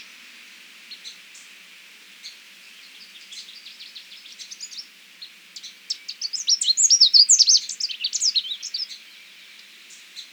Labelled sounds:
Canada Warbler (Cardellina canadensis)